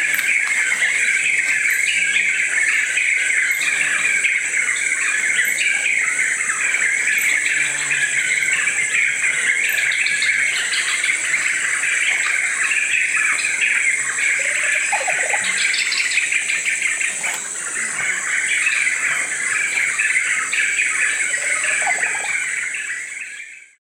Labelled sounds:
White-fronted Nunbird (Monasa morphoeus)
- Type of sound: call